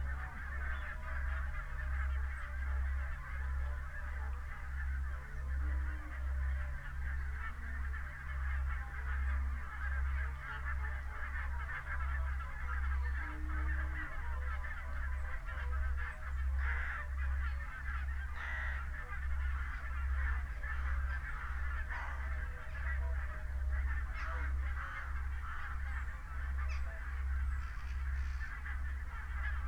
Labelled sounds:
Barnacle Goose (Branta leucopsis)